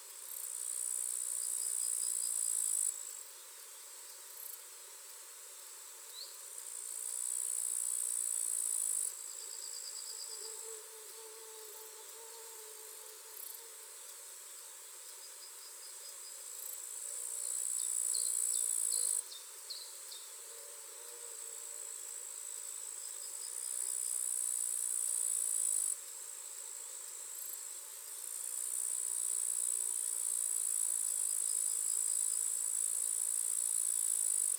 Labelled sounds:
Common Chiffchaff (Phylloscopus collybita)